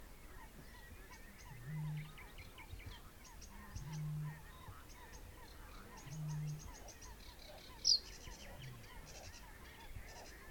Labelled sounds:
Eurasian Bittern (Botaurus stellaris)
- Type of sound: song
- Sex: male
- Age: adult
- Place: Boismont, Somme, Hauts-de-France, France
- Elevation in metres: 0
- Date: 2020-04-12 5:15
- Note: Unclear localisation for conservation purpose. Ask me if needed. Probably the same male of XC596861. One "boom" failure